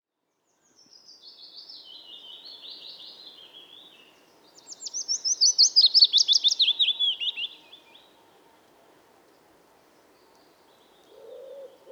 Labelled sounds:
Willow Warbler (Phylloscopus trochilus)
- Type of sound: song
- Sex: male
- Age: adult
- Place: Bro, Upplands-Bro Municipality, Stockholms län, Sweden
- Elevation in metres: 10
- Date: 2023-05-06 12:30
- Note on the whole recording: Recorded during large influx at peak spring arrival